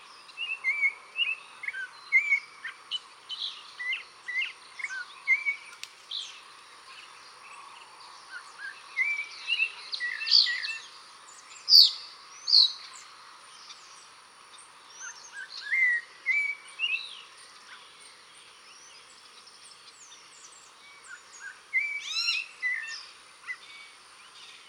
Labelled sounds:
Great Kiskadee (Pitangus sulphuratus)
- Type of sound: song